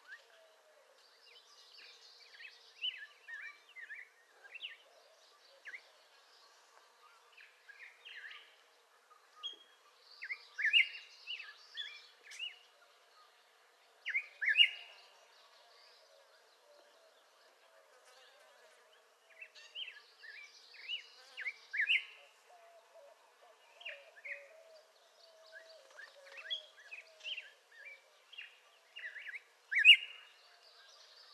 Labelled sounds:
Yellow Grosbeak (Pheucticus chrysopeplus)